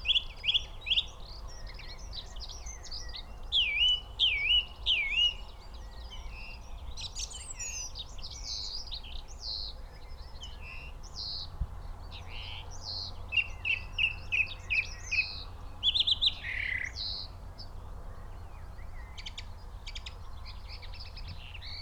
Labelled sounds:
Song Thrush (Turdus philomelos)
- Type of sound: song